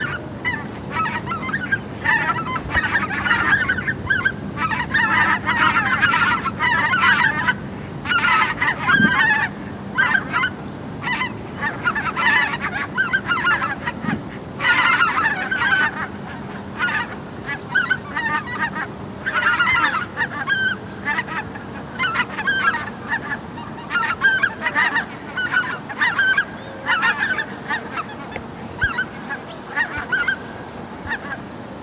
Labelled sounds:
Greater White-fronted Goose (Anser albifrons)
- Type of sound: call, flight call
- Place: Essen, Antwerpen, Vlaanderen, Belgium
- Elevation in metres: 20
- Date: 2020-12-08 09:00